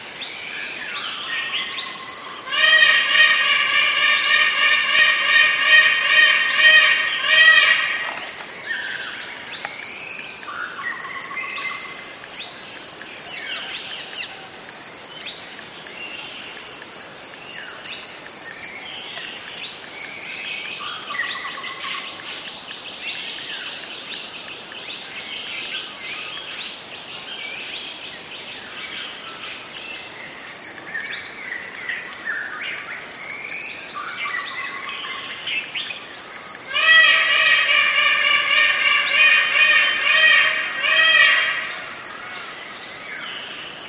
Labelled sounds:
Indian Peafowl (Pavo cristatus)
- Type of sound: song
- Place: Bardia NP, Bethany Communal Forrest, Nepal
- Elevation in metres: 145
- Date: 2015-05-28 07:00